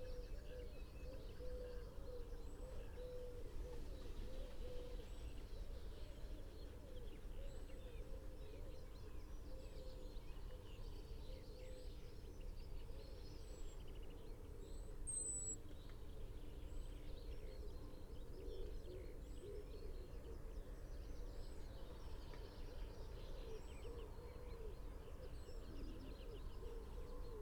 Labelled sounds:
Great Tit (Parus major)
- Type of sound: song